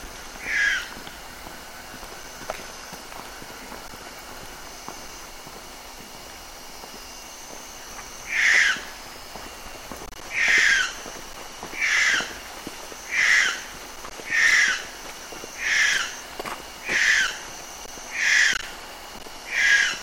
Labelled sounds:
Sulawesi Masked Owl (Tyto rosenbergii)
- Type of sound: call
- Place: Lore Lindu National Park, Sulawesi, Indonesia
- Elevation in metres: 1900
- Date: 2014-09-09 05:00